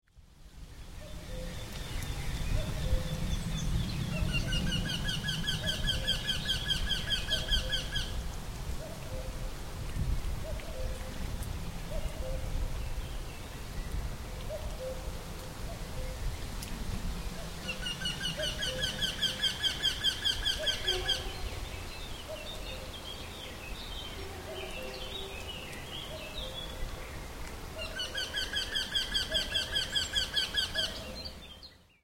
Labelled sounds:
Eurasian Wryneck (Jynx torquilla)
- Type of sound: song
- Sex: male
- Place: Sopron, Sopron–Fertődi, Gyõr-Moson-Sopron, Hungary
- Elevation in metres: 380
- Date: 2013-05-08 13:06